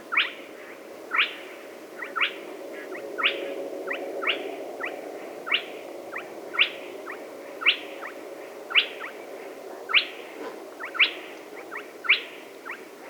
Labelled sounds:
Spotted Crake (Porzana porzana)
- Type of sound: song